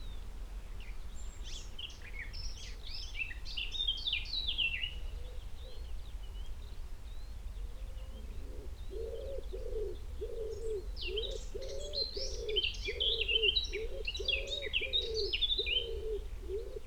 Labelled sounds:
Eurasian Blackcap (Sylvia atricapilla)
- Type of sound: song
- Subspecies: atricapilla
- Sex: male
- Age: adult
- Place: Ryedale District (near West Heslerton), North Yorkshire, England, United Kingdom
- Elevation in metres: 130
- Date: 2021-05-12 06:28
- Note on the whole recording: Blackcap song ... xlr SASS on tripod to Zoom H5 ... extended non attended recording ... time edited ... background noise